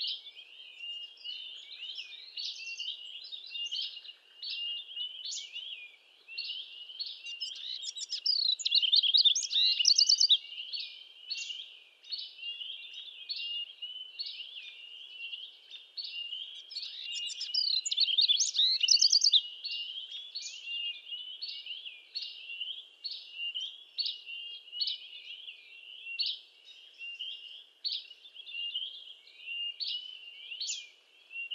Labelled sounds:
Buff-breasted Flycatcher (Empidonax fulvifrons)
- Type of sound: dawn song